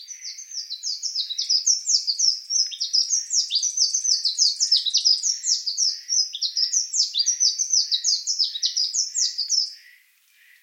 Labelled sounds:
Yellow-crowned Whitestart (Myioborus flavivertex)
- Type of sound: song
- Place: Ciénaga, Magdalena, Colombia
- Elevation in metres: 2500
- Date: 2016-12-20 08:00